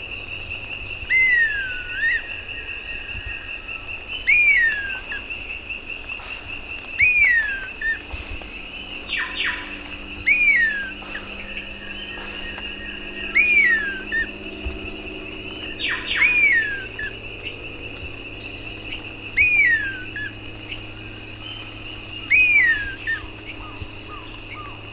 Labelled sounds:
Dusky-tailed Flatbill (Ramphotrigon fuscicauda)